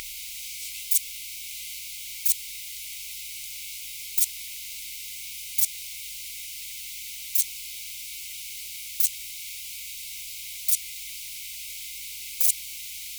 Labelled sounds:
Maquis Bush-cricket (Rhacocleis silvestrii)
- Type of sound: calling song
- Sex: male
- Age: adult
- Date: 2005-09-19 21:00
- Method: studio recording
- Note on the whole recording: original filename: PTSI0505.wav, in großem Käfig 20x30x20 cm; Text s. Protokoll, 2 kHz Hochpass